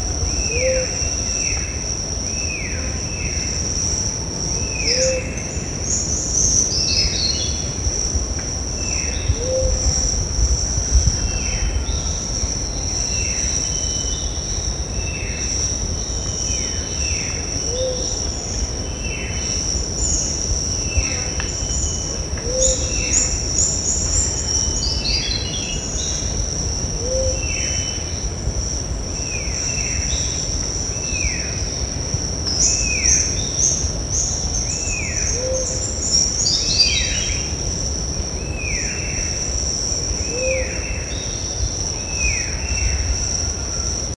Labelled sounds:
White-headed Fruit Dove (Ptilinopus eugeniae)
- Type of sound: song